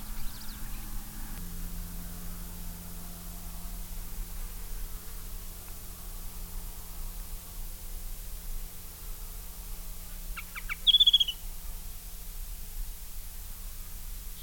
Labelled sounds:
Chestnut-vented Warbler (Curruca subcoerulea)
- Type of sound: song